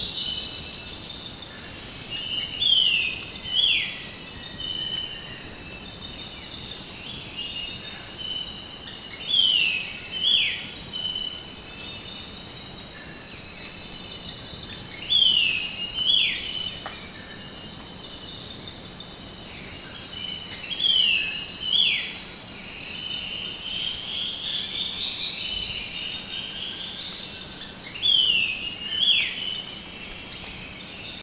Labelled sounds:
Ringed Antpipit (Corythopis torquatus)
- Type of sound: song